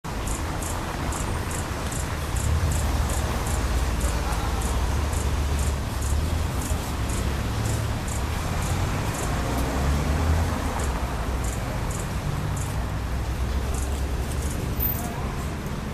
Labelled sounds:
Gilded Sapphire (Hylocharis chrysura)
- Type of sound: call, song
- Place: Passo Fundo, Passo Fundo, Rio Grande do Sul, Brazil
- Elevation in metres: 650
- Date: 2014-09-25 17:11